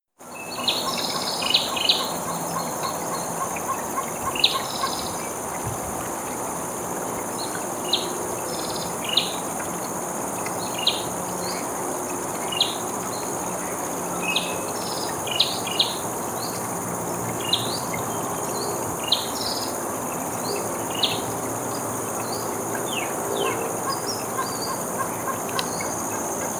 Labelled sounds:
Dark-necked Tailorbird (Orthotomus atrogularis)
- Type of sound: call
- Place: Dairy Farm Nature Park, Singapore
- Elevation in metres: 70
- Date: 2018-02-10 09:08
- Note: Noise reduction carried out